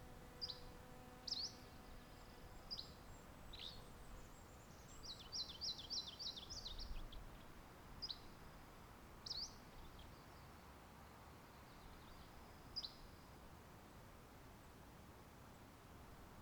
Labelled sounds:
American Dusky Flycatcher (Empidonax oberholseri)
- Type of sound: song